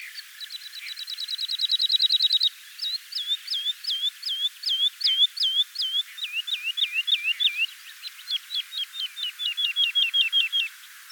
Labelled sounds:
Woodlark (Lullula arborea)
- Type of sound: song
- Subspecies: arborea
- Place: Döberitzer Heide, Havelland (near Wustermark), Brandenburg, Germany
- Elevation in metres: 50
- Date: 2013-05-09 07:21
- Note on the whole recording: song given in song flight, the recording encompasses exactly one full song flight from start to landing. Close to the end a loud strophe of Barred Warbler